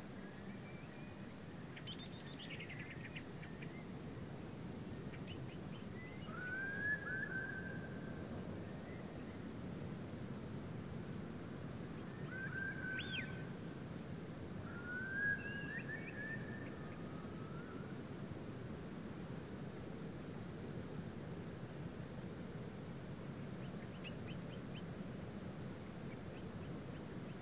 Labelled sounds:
Redwing (Turdus iliacus)
- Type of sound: nocturnal flight call